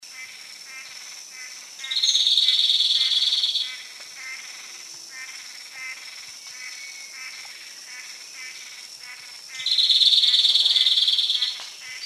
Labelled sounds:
Scalloped Antbird (Myrmoderus ruficauda)
- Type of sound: song
- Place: Estação Ecológica de Murici, Murici, Alagoas, Brazil
- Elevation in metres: 580
- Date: 2007-04-20 6:51
- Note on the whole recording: DCB 578-6a